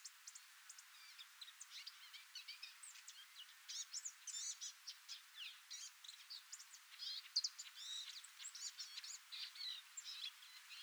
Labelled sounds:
Blue-grey Gnatcatcher (Polioptila caerulea)